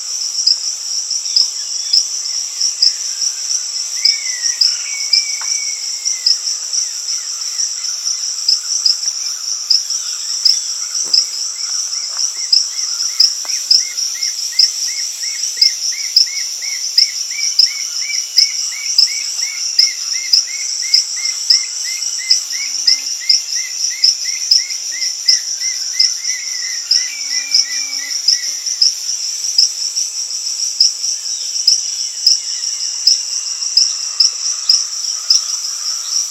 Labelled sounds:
Rufous-capped Nunlet (Nonnula ruficapilla)
- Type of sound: song